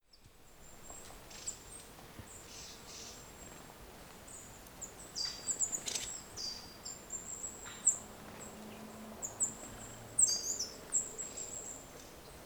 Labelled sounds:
Coal Tit (Periparus ater)
- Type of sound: call
- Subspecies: ledouci
- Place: Ain Soltane, Ghardimaou, Jendouba, Tunisia
- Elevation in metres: 900
- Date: 2015-11-13 09:20
- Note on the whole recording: A small group